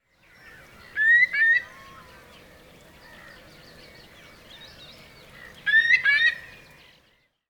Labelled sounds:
Eurasian Curlew (Numenius arquata)
- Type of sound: call, flight call
- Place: Maldon District (near Tolleshunt D'Arcy), Essex, England, United Kingdom
- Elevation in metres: 10
- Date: 2014-06-23 05:00